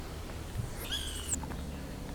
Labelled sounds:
White Woodpecker (Melanerpes candidus)
- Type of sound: song
- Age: adult
- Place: Aguiarnópolis, Chácara particular, Tocantins, Brazil
- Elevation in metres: 150
- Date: 2022-12-05 9:29
- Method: in the hand